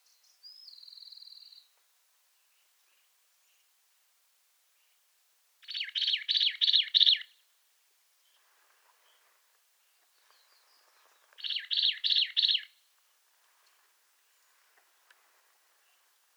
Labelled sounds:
Juniper Titmouse (Baeolophus ridgwayi)